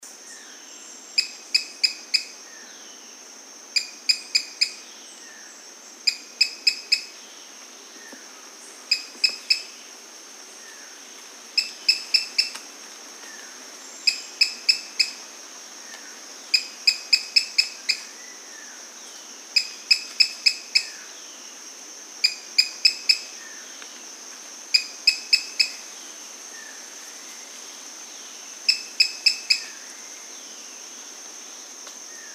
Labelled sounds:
Long-crested Pygmy Tyrant (Lophotriccus eulophotes)
- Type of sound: call
- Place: Ramal do Noca, Rio Branco, Acre, Brazil
- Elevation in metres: 200
- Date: 2015-07-16 09:42